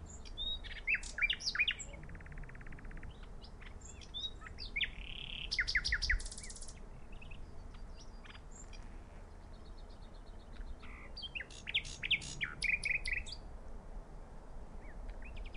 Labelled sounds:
Common Nightingale (Luscinia megarhynchos)
- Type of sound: song